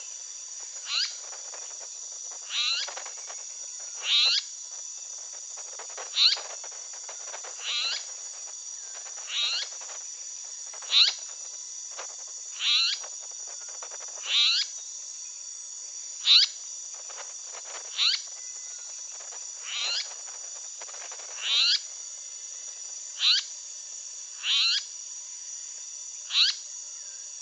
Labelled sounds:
Rufous Paradise Flycatcher (Terpsiphone cinnamomea)
- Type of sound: call
- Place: PICOP, Bislig, Mindanao, Philippines
- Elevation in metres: 160
- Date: 2016-05-31 06:00